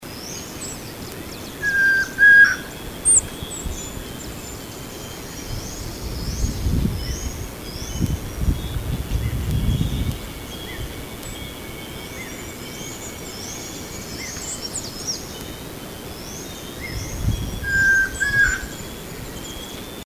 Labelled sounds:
Chestnut-crowned Antpitta (Grallaria ruficapilla)
- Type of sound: song
- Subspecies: ruficapilla
- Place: Napo: pass of Cord. de los Guacamayos, Ecuador
- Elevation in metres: 2300
- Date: 1991-09-04